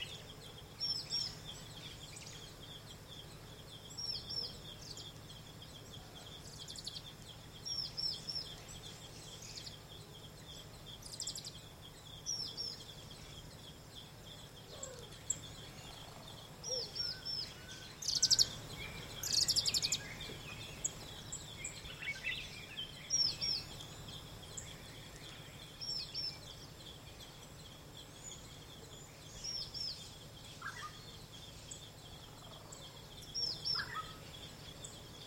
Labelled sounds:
Purple Grenadier (Granatina ianthinogaster)
- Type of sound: song
- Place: Buffalo Springs and Samburu Reserves, Isiolo, Kenya
- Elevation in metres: 850
- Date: 2015-04-05 07:30